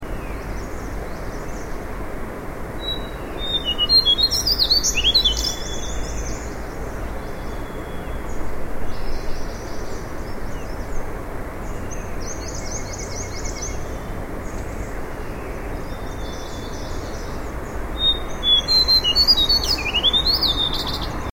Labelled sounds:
Himalayan Shortwing (Brachypteryx cruralis)
- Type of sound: song
- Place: Tingtibi, Bhutan
- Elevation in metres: 1200
- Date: 2011-04-13 9:21